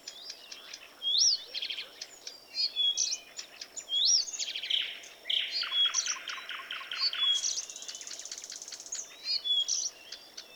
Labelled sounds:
Blyth's Reed Warbler (Acrocephalus dumetorum)